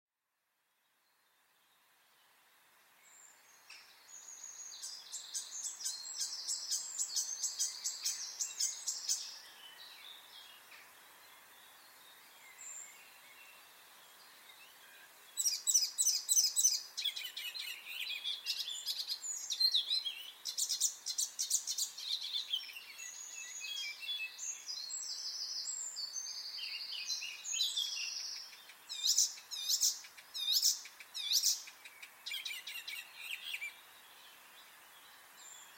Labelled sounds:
Icterine Warbler (Hippolais icterina)
- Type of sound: song
- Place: Dommeilplantsoen, near Genneper Parken, Eindhoven, Noord-Brabant, Netherlands
- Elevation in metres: 20
- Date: 2020-06-23 07:20